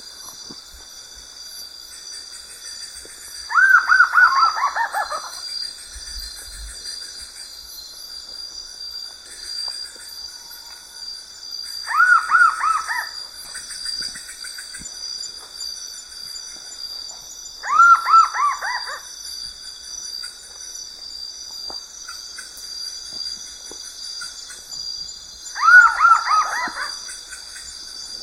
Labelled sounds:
Moluccan Owlet-nightjar (Aegotheles crinifrons)